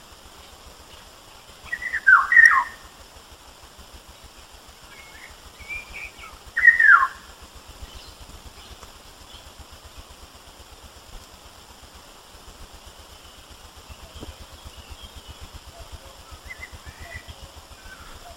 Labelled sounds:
Eurasian Golden Oriole (Oriolus oriolus)
- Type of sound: song